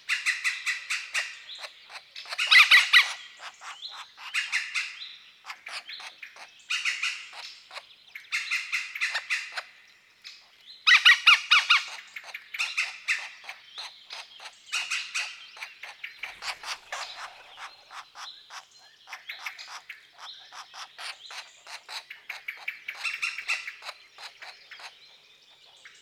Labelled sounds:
European Green Woodpecker (Picus viridis)